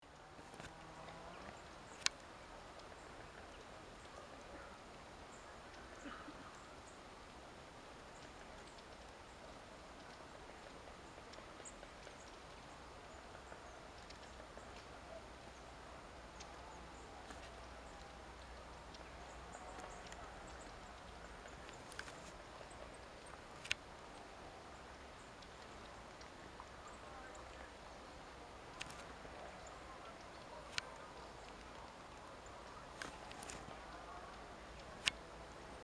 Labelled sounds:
Long-tailed Tit (Aegithalos caudatus)
- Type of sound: call
- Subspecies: caudatus
- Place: Toky, Pidvolochys'kyi district, Ternopil's'ka oblast, Ukraine
- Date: 2021-01-23 13:28